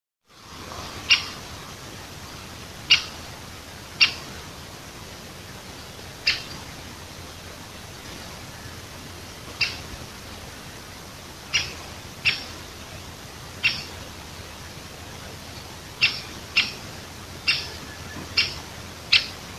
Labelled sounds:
Great Spotted Woodpecker (Dendrocopos major)
- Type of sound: call
- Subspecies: pinetorum
- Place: Kozi moghili, Strelcha, Pazardzhik Province, Bulgaria
- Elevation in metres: 650
- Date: 2015-09-18 15:44